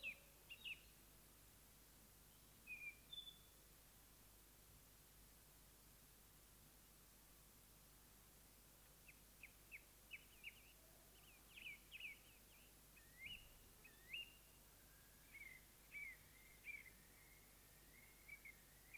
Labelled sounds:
Song Thrush (Turdus philomelos)
- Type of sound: song